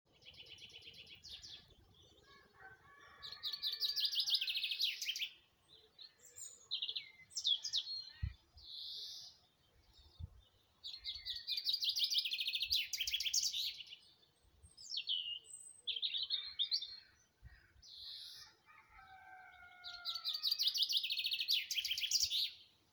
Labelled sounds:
Common Chaffinch (Fringilla coelebs)
- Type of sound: song
- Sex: male
- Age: adult
- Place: Arrondissement de Chartres (near Saint-Prest), Eure-et-Loir, Centre-Val de Loire, France
- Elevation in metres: 130
- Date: 2021-04-25 08:05
- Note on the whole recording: Le pinson est l'oiseau le plus commun d'Europe. Il est présent partout sur les continents européen, nord-africain et asiatique ainsi qu'en Nouvelle-Zélande où il a été importé. Il est facilement reconnaissable aussi à son plumage qu'à son chant. Le mâle est de couleur orangée de la face au bas-ventre. Il présente une calotte et une nuque grise et un front noir.Le dos est marron. Les ailes présentent deux bandes allaires et son croupion est vert. La femelle est plus unis elle est gris beige et brune